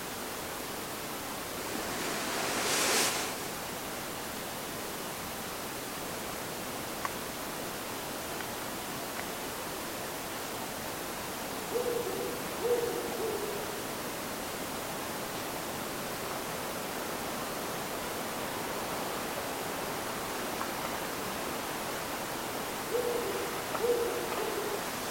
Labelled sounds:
African Wood Owl (Strix woodfordii)
- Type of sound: call